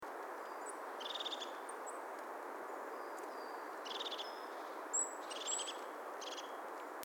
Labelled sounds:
European Crested Tit (Lophophanes cristatus)
- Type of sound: call, song
- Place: mixed pine forest, Renkum, Netherlands
- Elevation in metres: 50
- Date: 2008-11-29 14:29